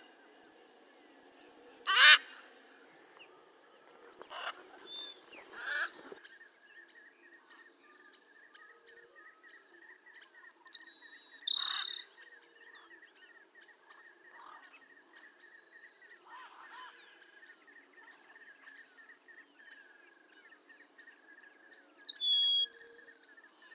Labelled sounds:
Grassland Sparrow (Ammodramus humeralis)
- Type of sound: song